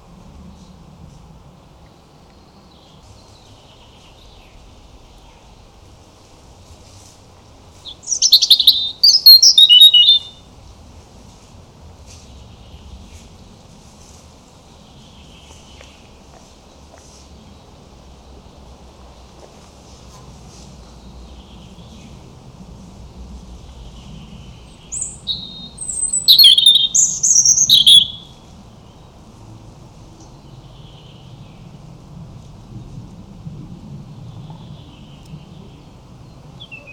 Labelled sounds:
European Robin (Erithacus rubecula)
- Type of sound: song